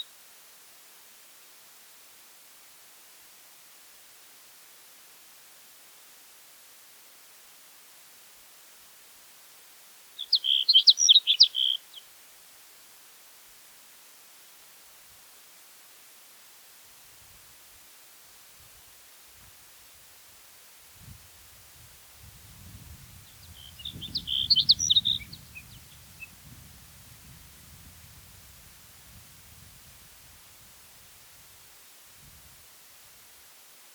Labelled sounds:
Bell's Sparrow (Artemisiospiza belli)
- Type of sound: song